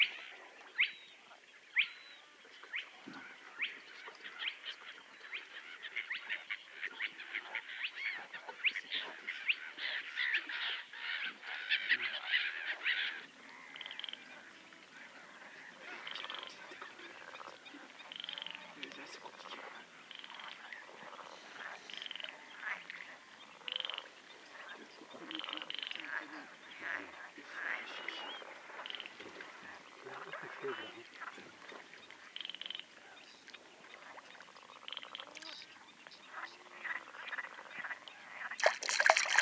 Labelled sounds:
Spotted Crake (Porzana porzana)
- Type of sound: song
- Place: Saint-Joachim, Loire-Atlantique, Pays de la Loire, France
- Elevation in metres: 0
- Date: 2019-06-09 01:00